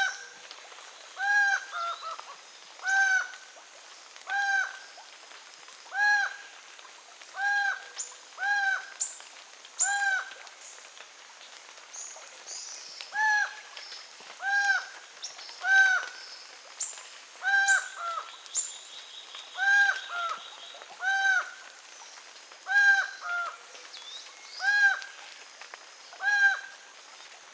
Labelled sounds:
Laughing Falcon (Herpetotheres cachinnans)
- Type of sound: begging call